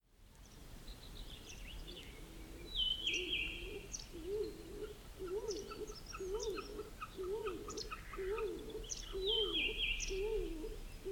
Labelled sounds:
Stock Dove (Columba oenas)
- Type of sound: song
- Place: Älgnäs, Skellefteå Municipality, Västerbottens län, Sweden
- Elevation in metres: 20
- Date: 2020-05-15 06:00